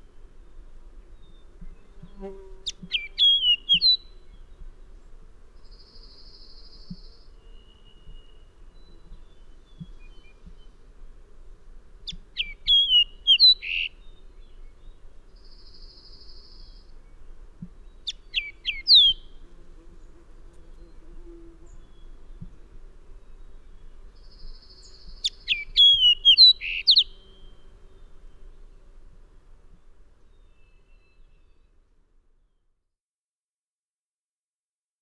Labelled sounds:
Slate-colored Fox Sparrow (Passerella schistacea)